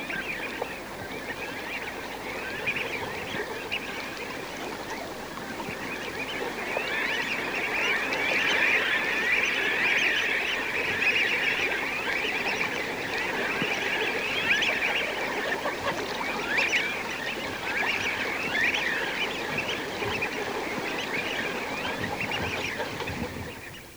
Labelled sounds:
Chiloe Wigeon (Mareca sibilatrix)
- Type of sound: call